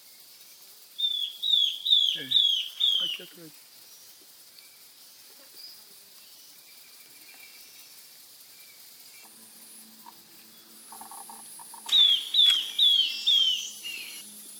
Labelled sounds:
Dusky-capped Woodcreeper (Lepidocolaptes fuscicapillus)
- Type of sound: song
- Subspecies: layardi
- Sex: female
- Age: adult
- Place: Sinop, Mato Grosso, Estrada Clotilde, Brazil
- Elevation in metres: 380
- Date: 2022-09-17 12:49
- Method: in the hand